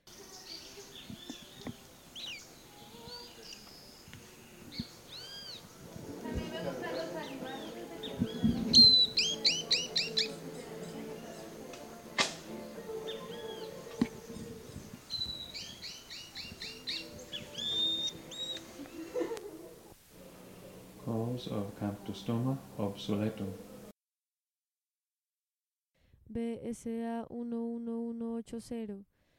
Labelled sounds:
Southern Beardless Tyrannulet (Camptostoma obsoletum)
- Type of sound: song
- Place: Meta, Cabuyaro, Colombia
- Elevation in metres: 488
- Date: 1994-11-06